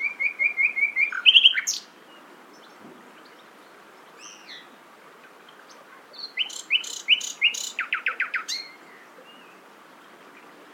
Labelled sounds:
Common Nightingale (Luscinia megarhynchos)
- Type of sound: song